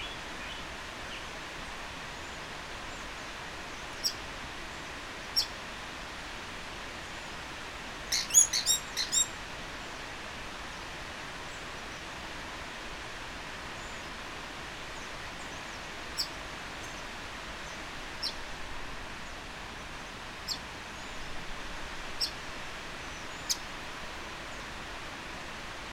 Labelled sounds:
Crested Ant Tanager (Habia cristata)
- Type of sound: call